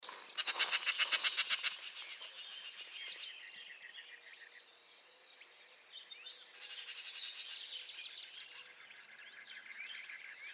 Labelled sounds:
Bullock's Oriole (Icterus bullockii)
- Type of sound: call, dawn song
- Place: Portal, Arizona, United States
- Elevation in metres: 1400
- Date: 2014-06-05 05:03
- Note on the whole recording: not seen; presumed adult male No 2 of this year's locations and terminology, giving dawn song from inside 2m mesquite; unusual overcast morning with dawn song running later than normal